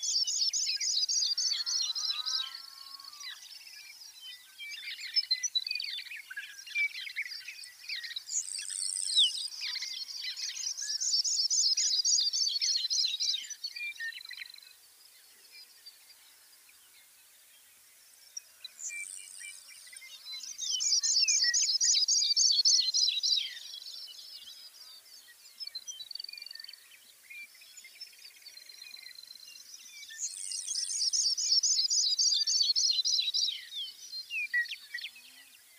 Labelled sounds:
Sprague's Pipit (Anthus spragueii)
- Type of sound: flight song